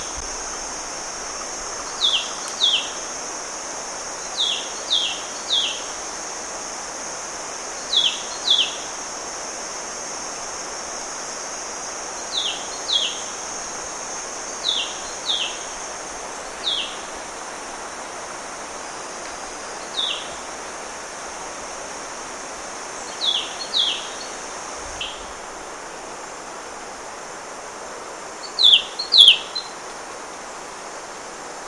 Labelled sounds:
Temminck's Babbler (Pellorneum pyrrogenys)
- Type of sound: song
- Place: Gunung Halimun NP, West Java, Indonesia
- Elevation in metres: 1300
- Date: 2014-09-28 09:30